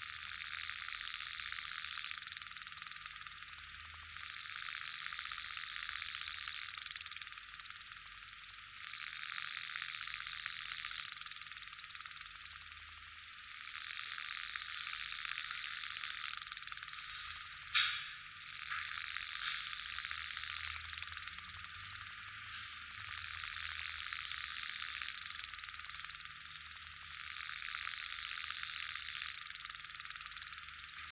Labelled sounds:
Eurasian meadow katydid (Conocephalus dorsalis)
- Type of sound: calling song